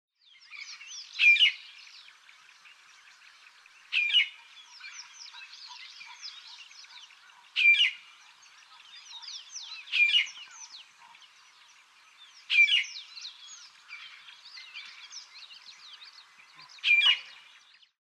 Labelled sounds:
Fork-tailed Drongo (Dicrurus adsimilis)
- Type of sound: call
- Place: Mkhuze Game Reserve, Kwazulu-Natal, South Africa
- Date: 2014-11-05 08:00